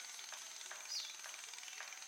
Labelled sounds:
Chestnut-bellied Seedeater (Sporophila castaneiventris)
- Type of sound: call
- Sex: male
- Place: Iquitos, Maynas, Loreto, Peru
- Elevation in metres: 90
- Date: 2017-01-19 07:00
- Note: Recording high-pass filtered. Grassy area with trees at edge of urban habitat and lakeshore, in Malecón area